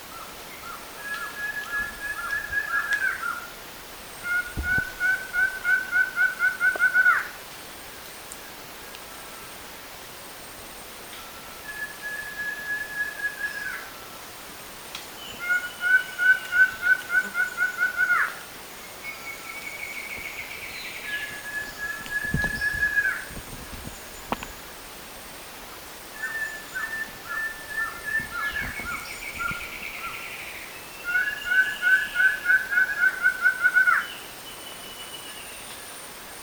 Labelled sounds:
Plain-winged Antshrike (Thamnophilus schistaceus)
- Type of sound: song